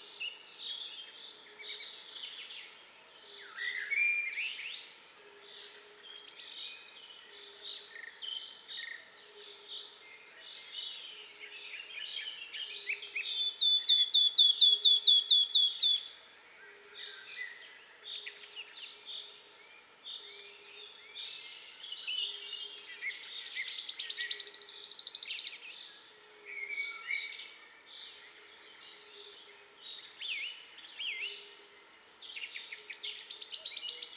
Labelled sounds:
Wood Warbler (Phylloscopus sibilatrix)
- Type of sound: song